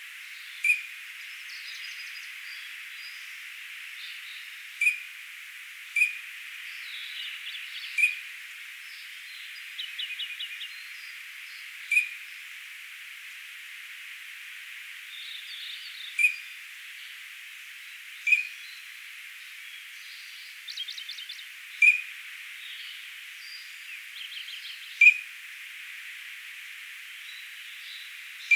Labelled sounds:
Eurasian Teal (Anas crecca)
- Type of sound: call